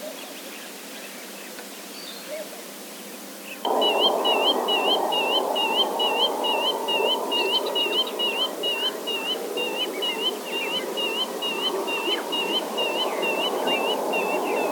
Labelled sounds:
Red-chested Flufftail (Sarothrura rufa)
- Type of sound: call